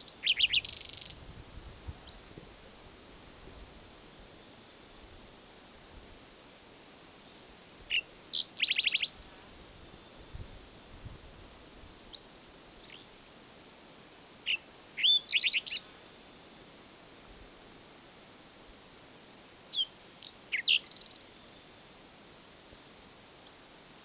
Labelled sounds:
Green-tailed Towhee (Pipilo chlorurus)